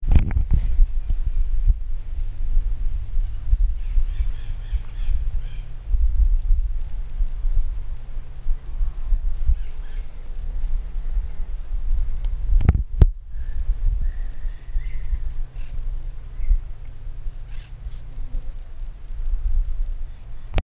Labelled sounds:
Glittering-bellied Emerald (Chlorostilbon lucidus)
- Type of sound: call
- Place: Iporá, State of Goiás, Brazil
- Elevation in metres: 600
- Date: 2014-11-28 07:47